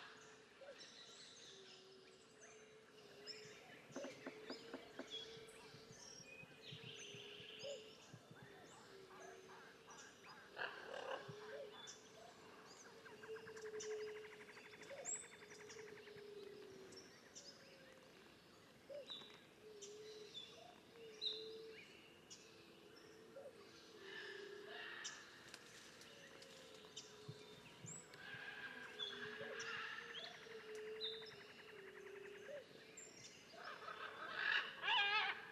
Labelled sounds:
Military Macaw (Ara militaris)
- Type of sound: call
- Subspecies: mexicanus
- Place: Panuco Road, Sinaloa, Mexico
- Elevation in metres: 600
- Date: 2019-04-23 07:12
- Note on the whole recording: pair that flew in at the start and left at the end, perched the rest of the time; one other pair flying high overhead; or A. m. sheffleri